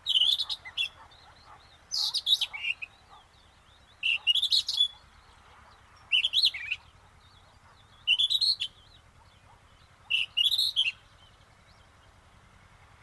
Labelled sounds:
Rufous-tailed Scrub Robin (Cercotrichas galactotes)
- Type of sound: song